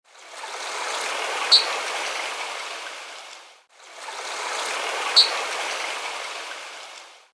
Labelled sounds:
White-capped Dipper (Cinclus leucocephalus)
- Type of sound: flight call
- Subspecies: leuconotus
- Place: Napo: N of Papallacta, Ecuador
- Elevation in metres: 3600